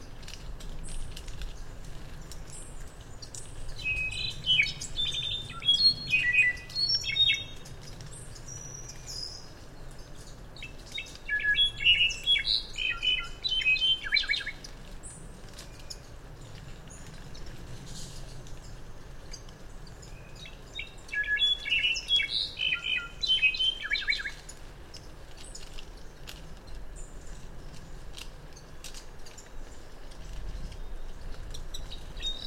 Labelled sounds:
Slate-colored Solitaire (Myadestes unicolor)
- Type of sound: call